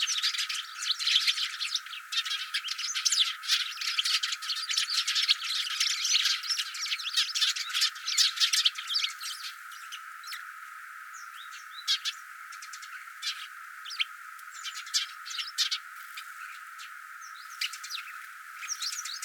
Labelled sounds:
Eurasian Tree Sparrow (Passer montanus)